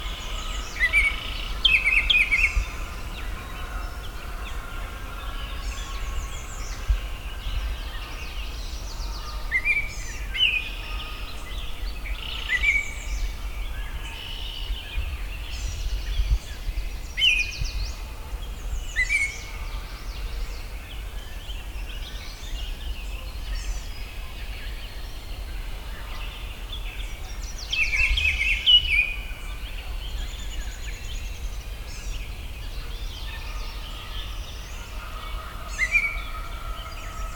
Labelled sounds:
Baltimore Oriole (Icterus galbula)
- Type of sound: song
- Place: Michigan, Port Huron SGA, United States
- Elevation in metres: 250
- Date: 2008-05-16